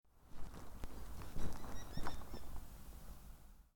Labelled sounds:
Common Kestrel (Falco tinnunculus)
- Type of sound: call
- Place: Isle of Wight (near Ventnor), Isle of Wight, England, United Kingdom
- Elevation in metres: 130
- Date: 2020-09-04 08:00